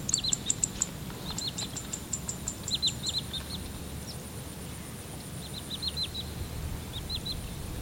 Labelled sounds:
Wood Sandpiper (Tringa glareola)
- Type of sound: call, flight call
- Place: Pantai Trisik, Srandakan, Kabupaten Bantul, Daerah Istimewa Yogyakarta, Indonesia
- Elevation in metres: 0
- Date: 2015-04-05 11:00